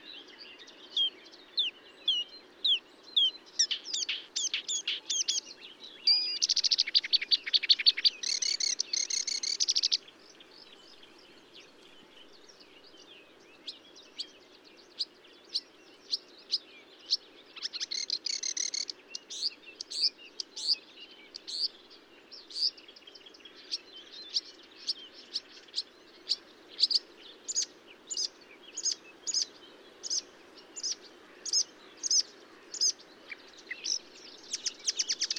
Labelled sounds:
Marsh Warbler (Acrocephalus palustris)
- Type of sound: song